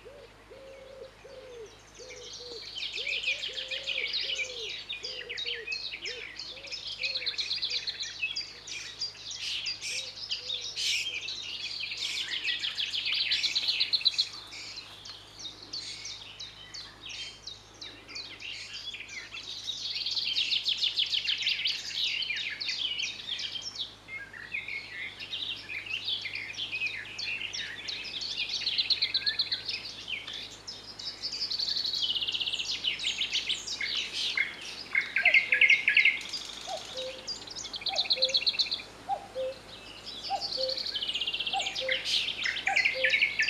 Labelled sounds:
Common Cuckoo (Cuculus canorus)
- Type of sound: song